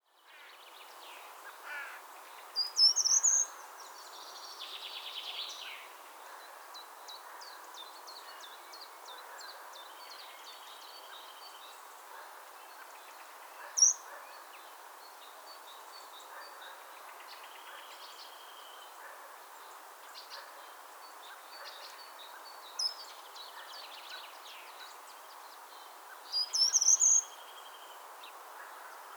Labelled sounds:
Short-toed Treecreeper (Certhia brachydactyla)
- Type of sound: call, song
- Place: Altach (near Mäder), Feldkirch, Vorarlberg, Austria
- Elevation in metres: 420
- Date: 2022-04-03 09:30
- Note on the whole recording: two Treecreepers at a possible nest site behind the bark of an old white willow tree (Salix alba)